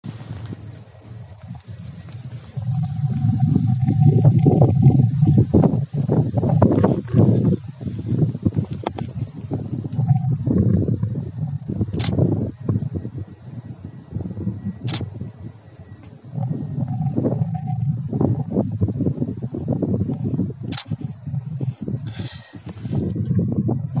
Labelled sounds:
Common Chiffchaff (Phylloscopus collybita)
- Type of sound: call
- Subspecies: brevirostris
- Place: İstanbul, Beşiktaş, İstanbul, Turkey
- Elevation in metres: 30
- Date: 2022-01-03 11:46